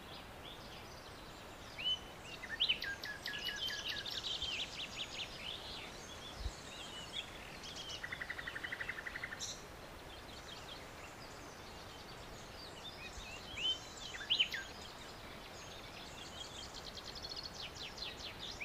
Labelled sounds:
Common Nightingale (Luscinia megarhynchos)
- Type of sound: song